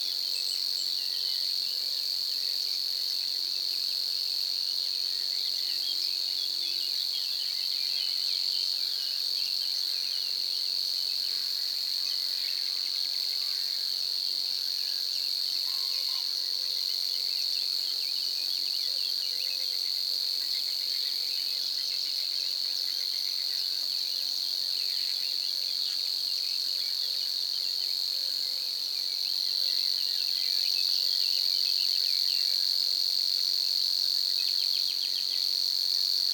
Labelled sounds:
Savi's Warbler (Locustella luscinioides)